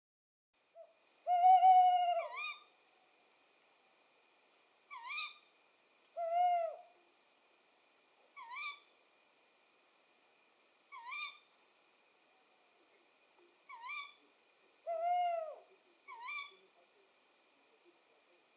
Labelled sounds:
Tawny Owl (Strix aluco)
- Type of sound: nocturnal flight call, song
- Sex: female, male
- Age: adult
- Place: Bortziriak (near Etxalar), Navarra, Navarra, Spain
- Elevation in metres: 420
- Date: 2020-09-19 21:00
- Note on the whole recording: Recorded with Zoom H4n mics. Low cut and Noise Reduction. Two Twany Owls discussing